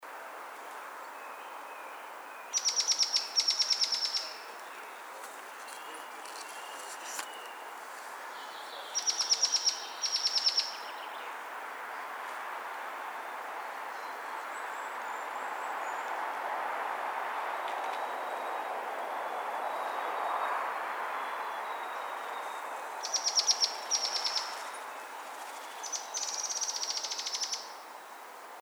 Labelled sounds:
Yellowhead (Mohoua ochrocephala)
- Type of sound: call
- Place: Haast Pass, Westland District, West Coast, New Zealand
- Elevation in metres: 500
- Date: 2015-11-17 11:30
- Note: Chatter calls in response to playback from an unseen pair about 15m up in tall Nothofagus forest